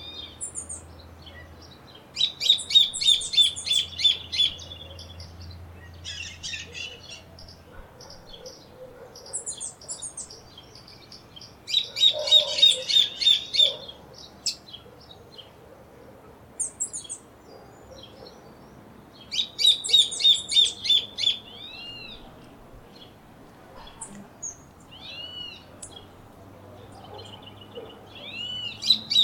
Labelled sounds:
Orange-eyed Thornbird (Phacellodomus erythrophthalmus)
- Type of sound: song